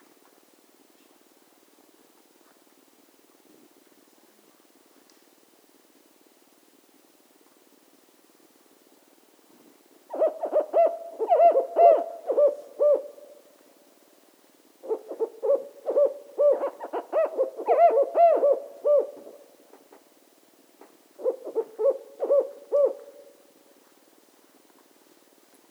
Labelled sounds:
Fulvous Owl (Strix fulvescens)
- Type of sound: song